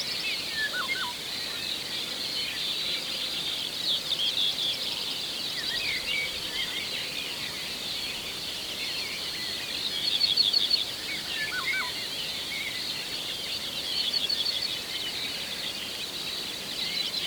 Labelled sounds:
Eurasian Golden Oriole (Oriolus oriolus)
- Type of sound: call, song
- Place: Valensole, Alpes-de-Haute-Provence, Provence-Alpes-Côte d'Azur, France
- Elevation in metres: 600
- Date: 2018-06-16 21:00